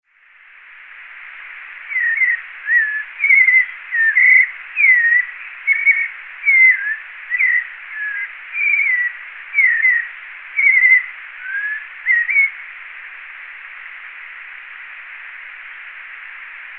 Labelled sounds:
White-necked Thrush (Turdus albicollis)
- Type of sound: song
- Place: Estrada da Graciosa, Serra da Graciosa, Marumbi, Parana, Brazil